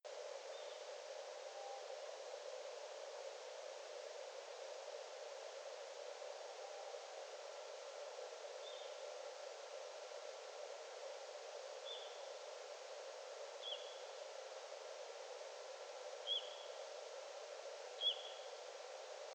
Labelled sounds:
Little Ringed Plover (Charadrius dubius)
- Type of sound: nocturnal flight call
- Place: Avignon, Vaucluse, Provence-Alpes-Côte d'Azur, France
- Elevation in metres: 20
- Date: 2020-04-07 01:00